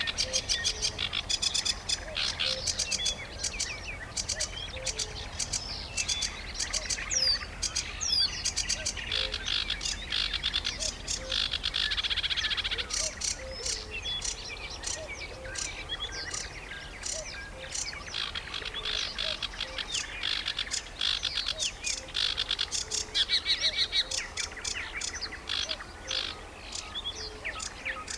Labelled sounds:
Sedge Warbler (Acrocephalus schoenobaenus)
- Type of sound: song